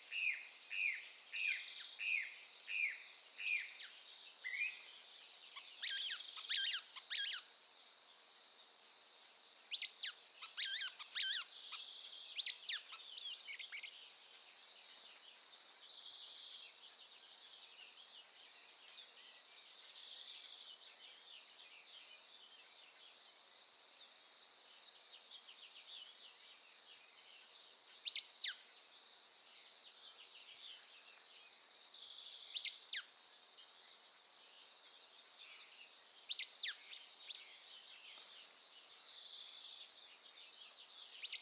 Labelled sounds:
Sulphur-bellied Flycatcher (Myiodynastes luteiventris)